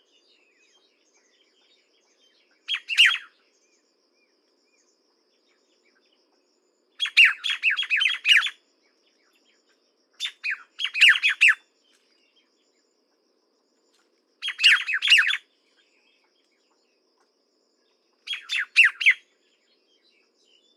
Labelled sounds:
Masked Laughingthrush (Pterorhinus perspicillatus)
- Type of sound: call